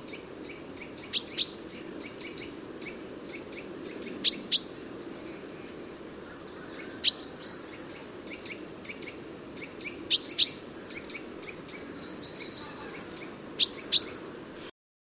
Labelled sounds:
Common Chaffinch (Fringilla coelebs)
- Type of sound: call